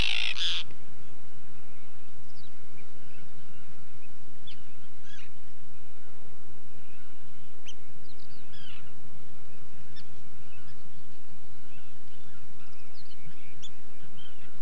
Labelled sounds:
Arctic Tern (Sterna paradisaea)
- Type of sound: flight call